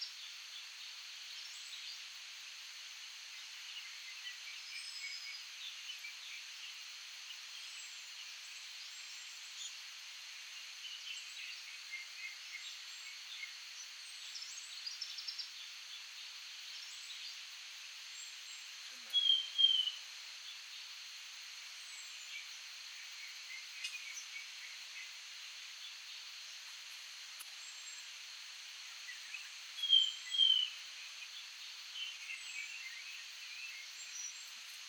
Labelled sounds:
Green Hylia (Hylia prasina)
- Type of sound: song